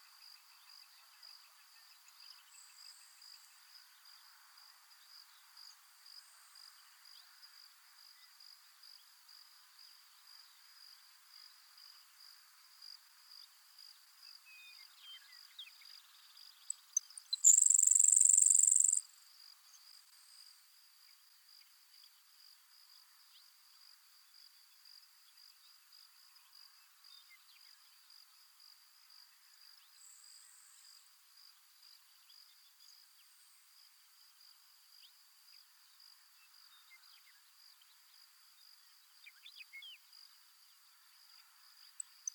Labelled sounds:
Grasshopper Sparrow (Ammodramus savannarum)
- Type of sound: song